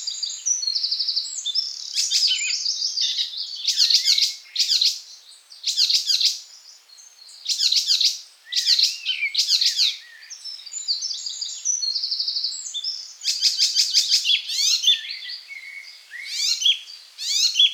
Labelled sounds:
Icterine Warbler (Hippolais icterina)